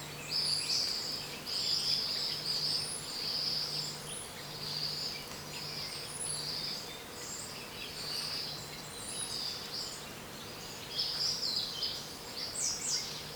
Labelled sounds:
Ashy Minivet (Pericrocotus divaricatus)
- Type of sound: flight call